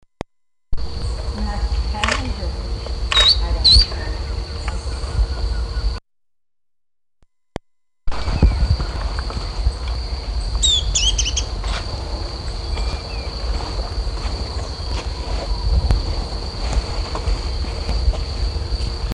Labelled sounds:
Mishana Tyrannulet (Zimmerius villarejoi)
- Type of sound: call
- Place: Morro de Calzada, San Martin, Peru
- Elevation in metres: 890